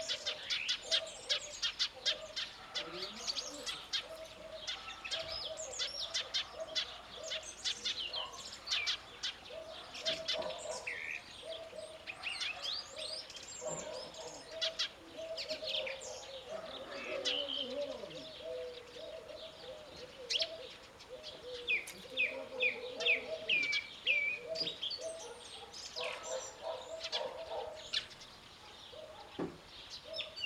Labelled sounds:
Song Thrush (Turdus philomelos)
- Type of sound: song